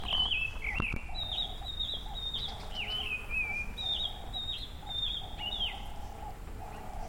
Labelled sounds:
Ruaha Chat (Myrmecocichla collaris)
- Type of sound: song
- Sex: male
- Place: Manyoni, Singida, Tanzania
- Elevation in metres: 1400
- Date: 2014-07-29 16:50